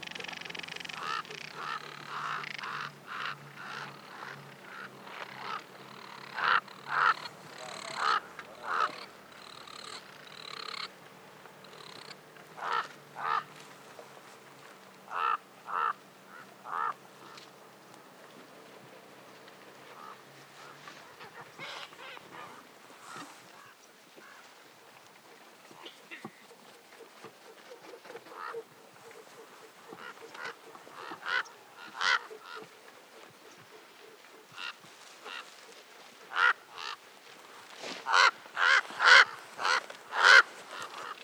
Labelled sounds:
Northern Raven (Corvus corax)
- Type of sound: call